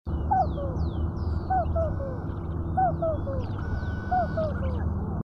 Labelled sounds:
White-throated Tapaculo (Scelorchilus albicollis)
- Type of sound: call
- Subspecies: albicollis
- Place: Mahuida, La Reina, Santiago, Chile
- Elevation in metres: 850
- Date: 2012-11-13 18:30